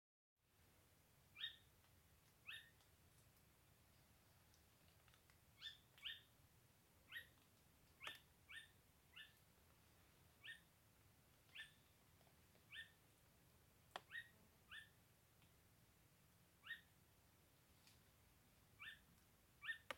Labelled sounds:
Blackish Tapaculo (Scytalopus latrans)
- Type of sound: call
- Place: Salento, Quindío, Colombia
- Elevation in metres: 3300
- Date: 2021-07-23 11:30